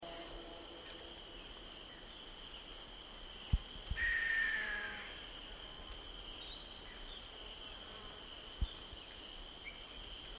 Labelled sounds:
Golden-green Woodpecker (Piculus chrysochloros)
- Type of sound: call, song
- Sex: female
- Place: San Lorenzo, Loreto, Peru
- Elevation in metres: 160
- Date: 2013-06-21